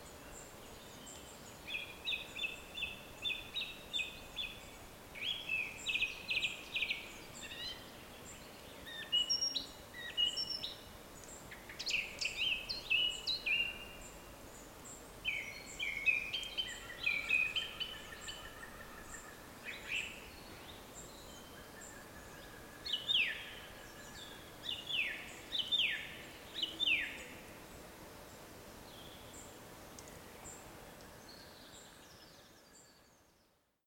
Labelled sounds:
Song Thrush (Turdus philomelos)
- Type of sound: song